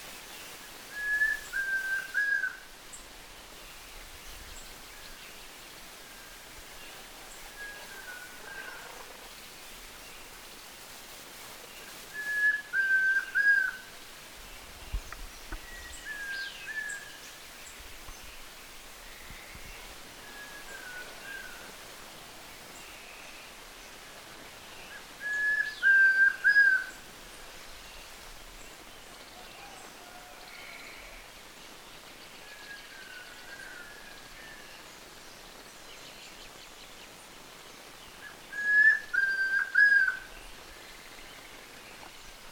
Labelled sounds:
Chestnut-crowned Antpitta (Grallaria ruficapilla)
- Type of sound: song